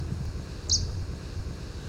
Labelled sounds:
Cetti's Warbler (Cettia cetti)
- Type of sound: call
- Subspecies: cetti
- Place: Montfoort, Lopik, Utrecht, Netherlands
- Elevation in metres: 0
- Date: 2021-10-24 10:45